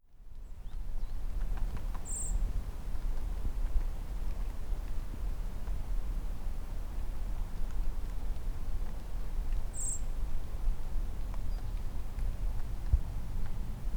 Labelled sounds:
Common Blackbird (Turdus merula)
- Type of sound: call
- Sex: male
- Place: Tychy, Tychy, śląskie, Poland
- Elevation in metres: 260
- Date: 2019-02-03 09:00
- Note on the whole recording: Mixed forest on the small river bank, ZOOM H1